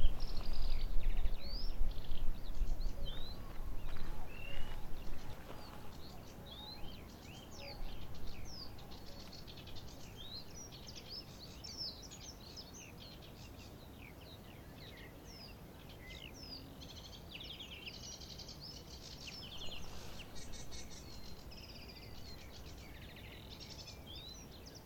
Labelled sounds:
Sedge Warbler (Acrocephalus schoenobaenus)